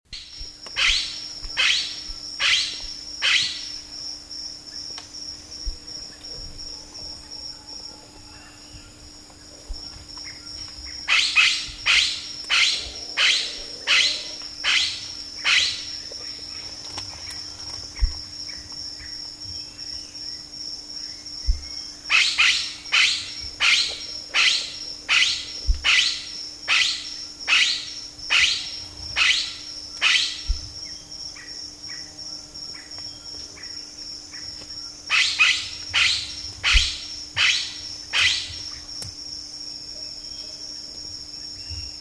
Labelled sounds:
Blue-headed Parrot (Pionus menstruus)
- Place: PNN Chiribiquete, cunaré- Amú, Colombia
- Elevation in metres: 350
- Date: 2001-01-02